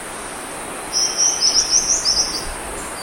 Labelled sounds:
Black-winged Flycatcher-shrike (Hemipus hirundinaceus)
- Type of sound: song
- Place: Gunung Halimun NP, West Java, Indonesia
- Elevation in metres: 1300
- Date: 2014-09-28 09:00